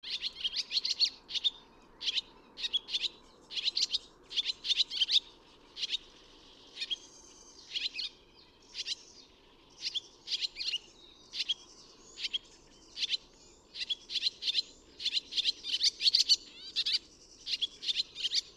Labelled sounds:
Barn Swallow (Hirundo rustica)
- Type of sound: song
- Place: Uppsala, Uppsala län, Sweden
- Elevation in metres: 20
- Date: 2016-06-06 02:00
- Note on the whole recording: Near water pond and bushes. Singing in bushes Sound like Barn swallow or some strange Sylvia communis